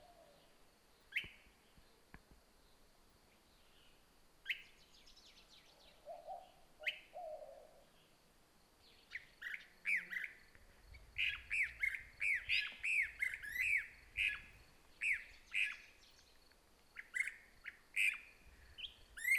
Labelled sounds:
Brown-crested Flycatcher (Myiarchus tyrannulus)
- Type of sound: call